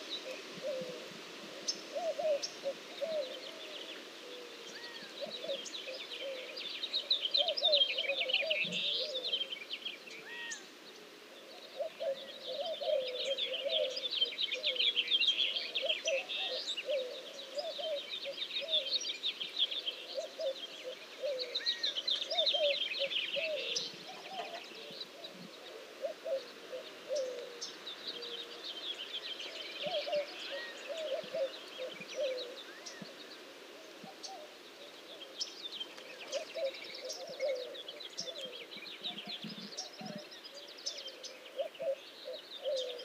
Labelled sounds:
White-winged Dove (Zenaida asiatica)
- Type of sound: song